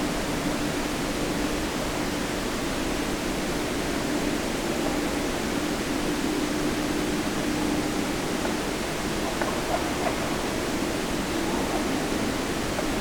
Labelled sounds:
Long-eared Owl (Asio otus)